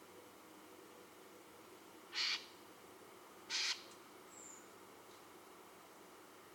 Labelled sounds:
Common Snipe (Gallinago gallinago)
- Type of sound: nocturnal flight call
- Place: Coulaines, Sarthe, Pays de la Loire, France
- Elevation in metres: 50
- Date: 2020-11-03 00:00